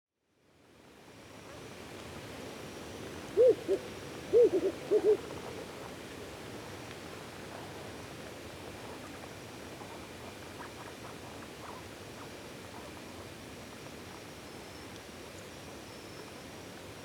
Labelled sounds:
African Wood Owl (Strix woodfordii)
- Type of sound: song
- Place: Makhado Local Municipality (near Louis Trichardt), Vhembe District Municipality, Limpopo, South Africa
- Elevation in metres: 1100
- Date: 2023-09-02 02:30